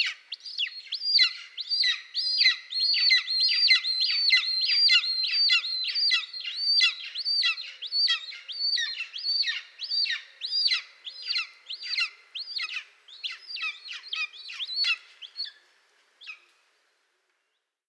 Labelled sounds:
Golden Eagle (Aquila chrysaetos)
- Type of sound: begging call